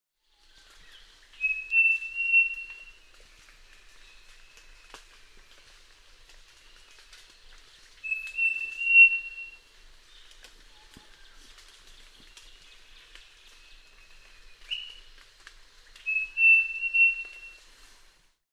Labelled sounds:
Scaly-breasted Illadopsis (Illadopsis albipectus)
- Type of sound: song
- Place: Kibale National Park, Western Region, Uganda
- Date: 2022-06-20 07:00